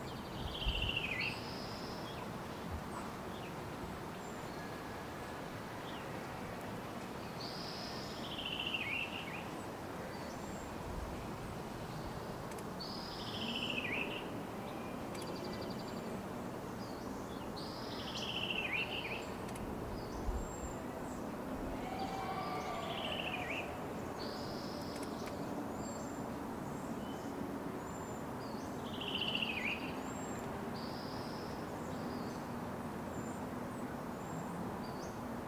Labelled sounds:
Purple Finch (Haemorhous purpureus)
- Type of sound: song